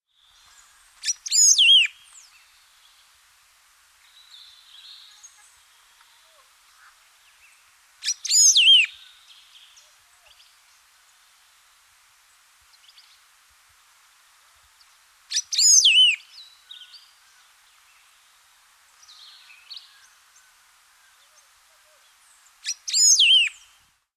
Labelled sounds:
Black-cowled Saltator (Saltator nigriceps)
- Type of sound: song
- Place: Abra Porculla, Piura, Peru
- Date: 2007-12-26 07:30
- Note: ID certainty 100%. (Archiv. tape 522 side A track 24 seq. A)